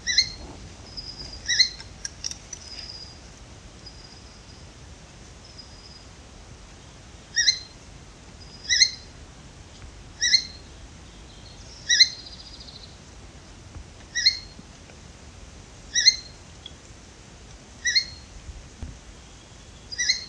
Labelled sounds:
Shikra (Accipiter badius)
- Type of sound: call